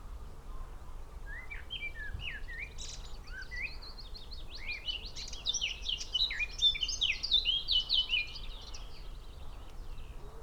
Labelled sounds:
Eurasian Blackcap (Sylvia atricapilla)
- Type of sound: song